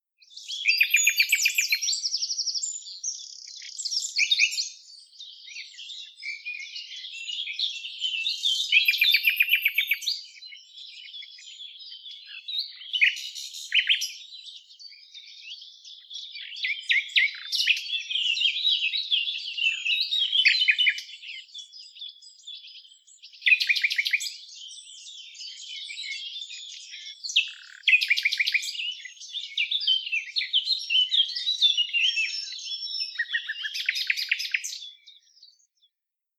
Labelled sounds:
Common Nightingale (Luscinia megarhynchos)
- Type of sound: song
- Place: Urdenbacher Kämpe, Düsseldorf, Nordrhein-Westfalen, Germany
- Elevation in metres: 40
- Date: 2015-05-13 13:17